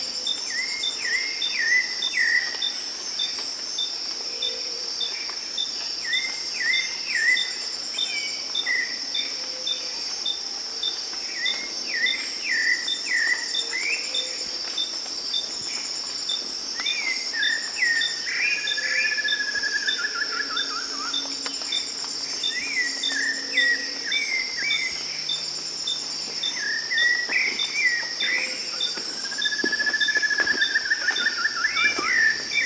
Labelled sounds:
Pale-breasted Thrush (Turdus leucomelas)
- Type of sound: song